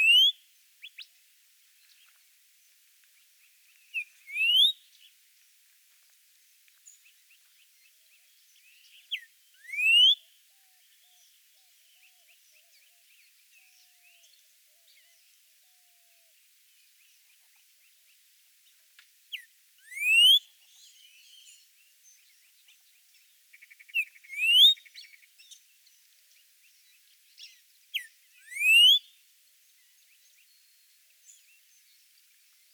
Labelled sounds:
Blue-grey Saltator (Saltator coerulescens)
- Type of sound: call